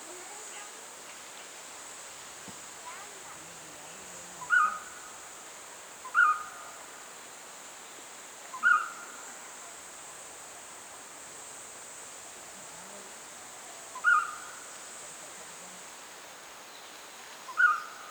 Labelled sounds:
Yellow-fronted Barbet (Psilopogon flavifrons)
- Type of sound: call